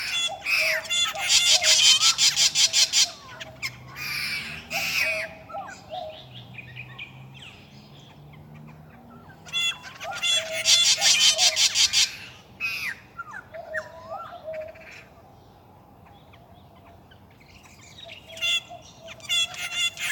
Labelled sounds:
Spangled Drongo (Dicrurus bracteatus)
- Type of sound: song
- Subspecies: baileyi
- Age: adult
- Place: Charles Darwin University, Darwin Municipality, Northern Territory, Australia
- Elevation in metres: 10
- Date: 2021-06-29 07:17